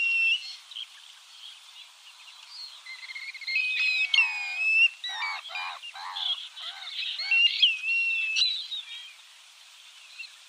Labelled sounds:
Grey Plover (Pluvialis squatarola)